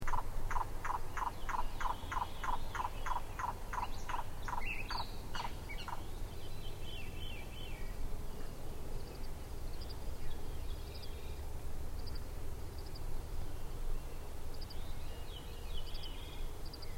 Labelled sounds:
Yellow-billed Cuckoo (Coccyzus americanus)
- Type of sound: song
- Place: Trail Wood Sanctuary, Hampton, Windham County, Connecticut, United States
- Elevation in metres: 160
- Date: 2014-05-29 20:30
- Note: Two birds calling from treetops in and near open meadow, after sunset. Cloudy 60 degrees F